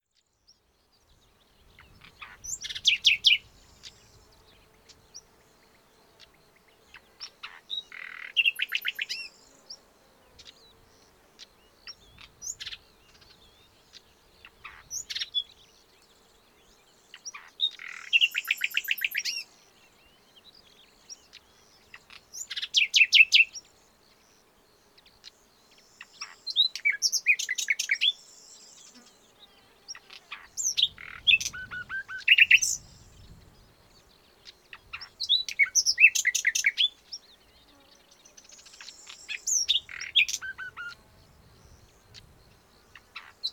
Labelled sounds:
Common Nightingale (Luscinia megarhynchos)
- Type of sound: song
- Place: Hammam Bourguiba, Ain Draham, Jendouba, Tunisia
- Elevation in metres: 190
- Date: 2015-05-14 09:30